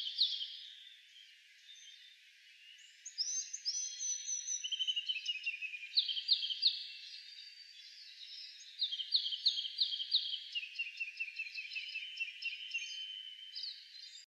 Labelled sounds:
Ruby-crowned Kinglet (Corthylio calendula)
- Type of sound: song